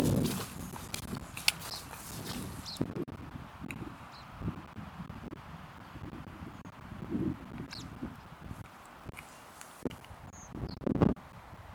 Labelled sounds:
Richard's Pipit (Anthus richardi)
- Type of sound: call, flight call
- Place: Senness, North Ronaldsay, Orkney, Scotland, United Kingdom
- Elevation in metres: 10
- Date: 2021-11-02 14:00
- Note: Minor noise reduction, russling of coat, equipment at start of recording